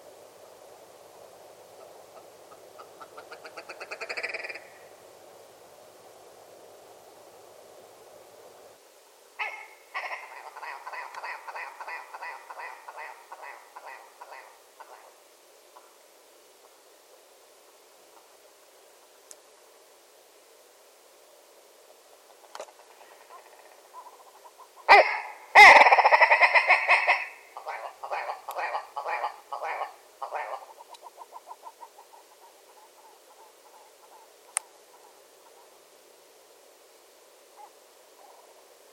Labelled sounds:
Willow Ptarmigan (Lagopus lagopus)